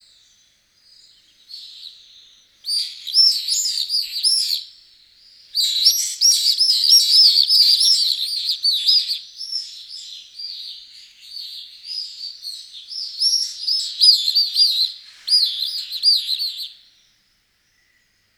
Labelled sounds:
Pallid Swift (Apus pallidus)
- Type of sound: duet
- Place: Sevilla, Spain
- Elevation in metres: 10
- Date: 2018-07-02 21:00